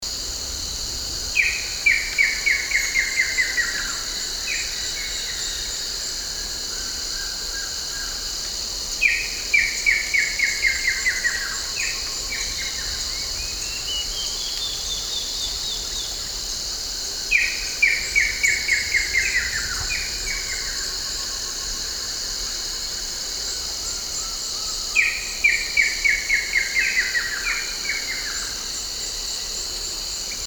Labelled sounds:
White-lined Antbird (Myrmoborus lophotes)
- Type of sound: song
- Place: Extrema, Peru
- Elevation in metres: 260
- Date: 2019-08-27 09:37
- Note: birds were hidden in dense Guadua bamboo